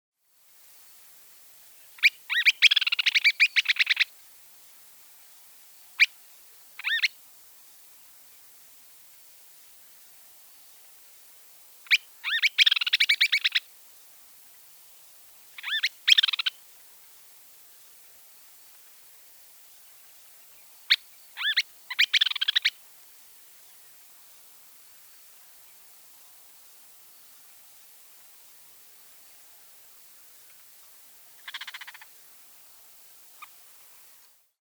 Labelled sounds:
Western Kingbird (Tyrannus verticalis)
- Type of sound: call
- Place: Peachtree Rd, Monterey County, California, United States
- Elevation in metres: 440
- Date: 2022-04-06 08:10